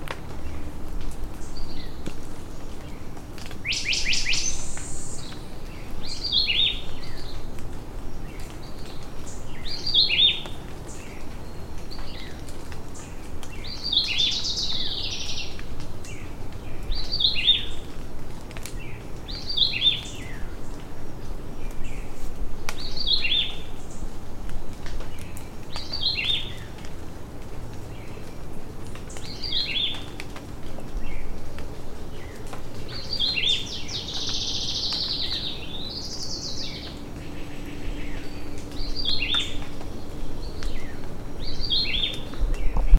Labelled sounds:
Puerto Rican Vireo (Vireo latimeri)
- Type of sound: song